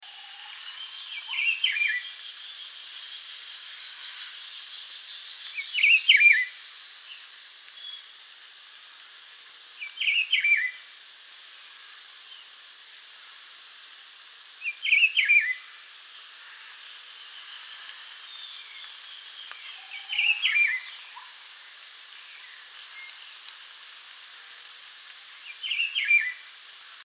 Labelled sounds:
Rufous-browed Peppershrike (Cyclarhis gujanensis)
- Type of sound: song
- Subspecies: gujanensis
- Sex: male
- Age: adult
- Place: Barba Azul Nature Reserve, Beni, Bolivia
- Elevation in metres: 150
- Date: 2021-11-17 10:07
- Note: from high in a mango tree; it went silent; windy, rainy day